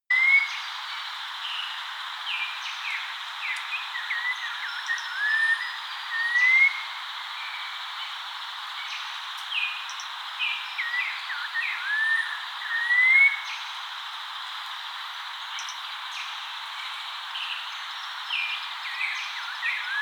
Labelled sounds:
Tanzanian Illadopsis (Illadopsis distans)
- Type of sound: call, song
- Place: Mafuta_to_Ubiri_Village_muddy_forest_road_artifical_halfway_point_South_Ukingu_(aka_Nguru)_Tanzania_(600-740m), Tanzania
- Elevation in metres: 740
- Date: 2021-09-07 06:41
- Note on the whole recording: Another variant of the song